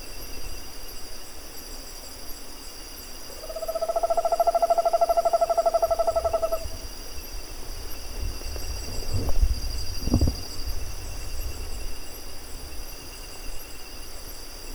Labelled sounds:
Long-tufted Screech Owl (Megascops sanctaecatarinae)
- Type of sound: song